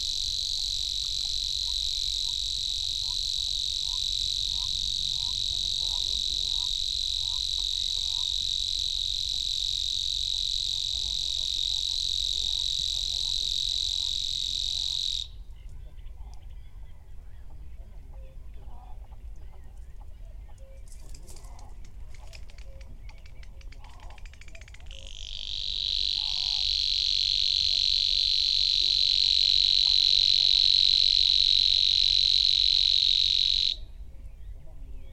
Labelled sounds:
Savi's Warbler (Locustella luscinioides)
- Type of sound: song